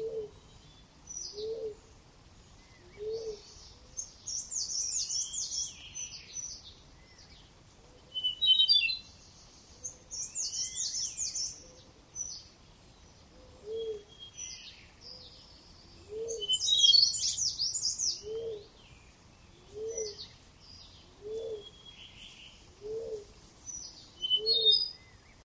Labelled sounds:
White-tailed Robin (Myiomela leucura)
- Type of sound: call